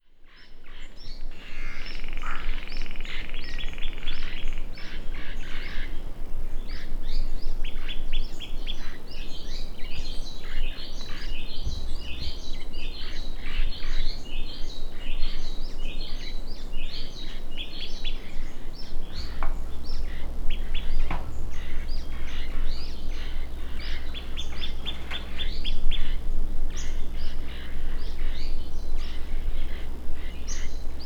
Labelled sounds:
Smoke-colored Pewee (Contopus fumigatus)
- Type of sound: call
- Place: San Isidro lodge, Napo, Ecuador
- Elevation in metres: 2200
- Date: 2011-06-11 10:00